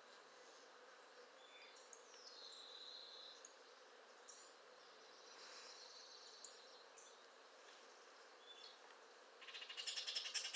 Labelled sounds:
Bullock's Oriole (Icterus bullockii)